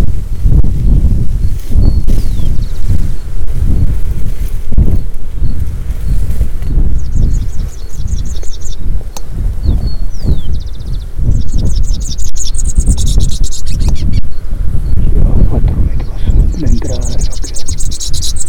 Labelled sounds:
Greater Yellow Finch (Sicalis auriventris)
- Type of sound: song